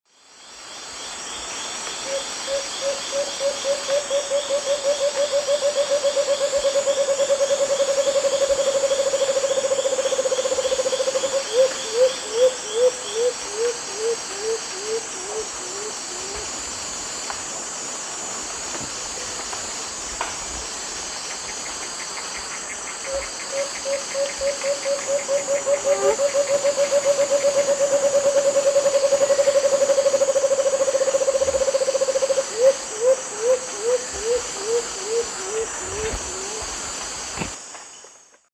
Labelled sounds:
Striated Antthrush (Chamaeza nobilis)
- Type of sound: song
- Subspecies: rubida
- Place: Sucumbíos: 'La Selva Jungle Lodge', n bank Río Napo, Ecuador
- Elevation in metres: 220